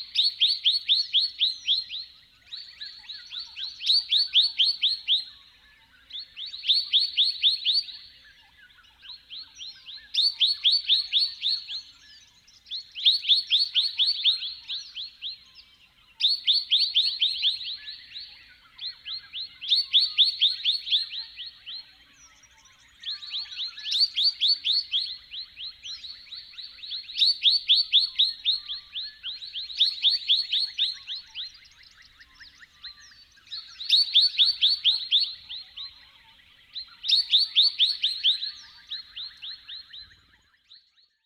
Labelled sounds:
Brown Treecreeper (Climacteris picumnus)
- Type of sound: song